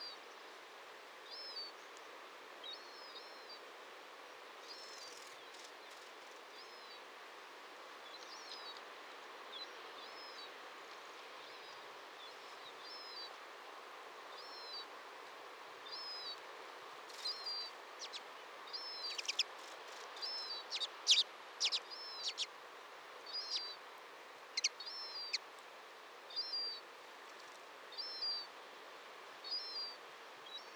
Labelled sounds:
Common Linnet (Linaria cannabina)